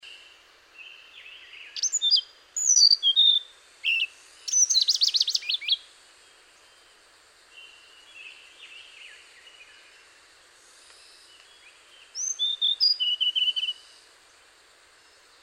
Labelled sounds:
Hainan Blue Flycatcher (Cyornis hainanus)
- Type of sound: song
- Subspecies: hainanus
- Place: Hong Kong, Tai Po District, New Territories, China
- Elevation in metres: 160
- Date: 2012-04-18 10:00